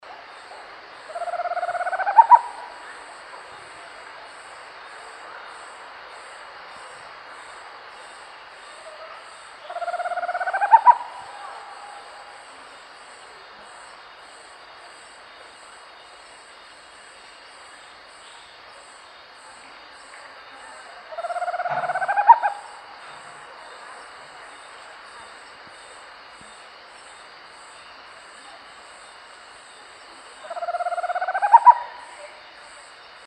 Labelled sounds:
Tropical Screech Owl (Megascops choliba)
- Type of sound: Song
- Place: Vargem Grande - Teresópolis - RJ, Brazil
- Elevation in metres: 900
- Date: 2007-11-17 21:00